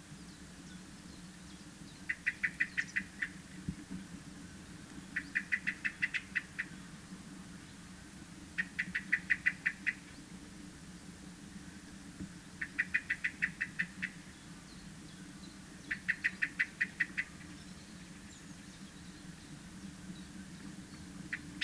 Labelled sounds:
Common Blackbird (Turdus merula)
- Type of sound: call